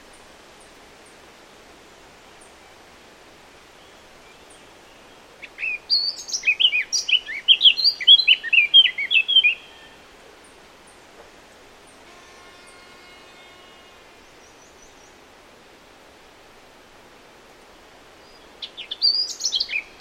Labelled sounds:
Eurasian Blackcap (Sylvia atricapilla)
- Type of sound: song